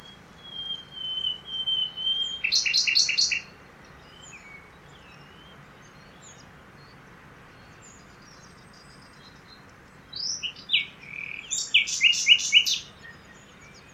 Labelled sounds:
Common Nightingale (Luscinia megarhynchos)
- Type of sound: song
- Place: Sítio de Cabanas, São Vicente, Braga, Braga, Portugal
- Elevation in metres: 150
- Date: 2024-04-30 13:41